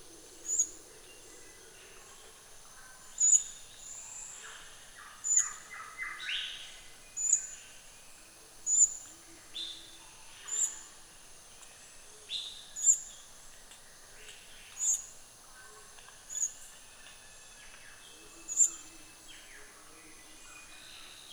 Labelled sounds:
Banggai Jungle Flycatcher (Cyornis pelingensis)
- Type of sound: call